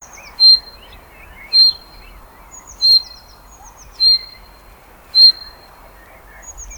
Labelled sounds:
Common Chaffinch (Fringilla coelebs)
- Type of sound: call
- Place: Akseki NP, Antalya Province, Turkey
- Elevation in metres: 700
- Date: 2015-06-04 07:00